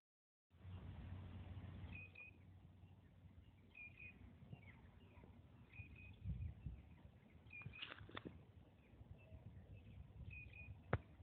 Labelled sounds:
Great Grey Shrike (Lanius excubitor)
- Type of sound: call
- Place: Tonk, Rajasthan, India
- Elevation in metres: 340
- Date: 2017-03-08 07:30